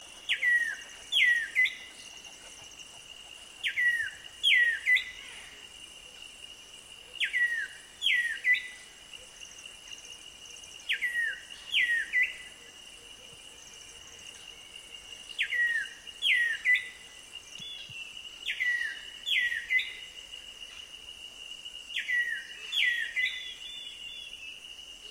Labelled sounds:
African Emerald Cuckoo (Chrysococcyx cupreus)
- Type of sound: song
- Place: Parc National d'Azagny, Ivory Coast
- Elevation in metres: 10
- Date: 2016-09-17 11:00
- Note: Bird singing on a bare tree, and observed very well